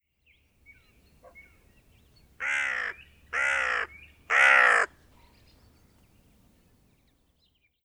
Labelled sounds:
Hooded Crow (Corvus cornix)
- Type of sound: flight call
- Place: Rõude, Lääne-Nigula Parish, Lääne maakond, Estonia
- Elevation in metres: 10
- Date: 2021-04-20 06:30